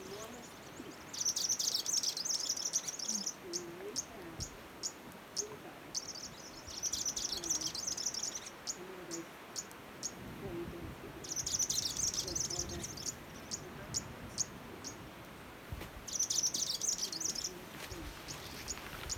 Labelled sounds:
Black Flowerpiercer (Diglossa humeralis)
- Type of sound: song
- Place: Tambo Condor Restaurant, Pichincha, Ecuador
- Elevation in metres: 3500
- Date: 2019-01-12 15:05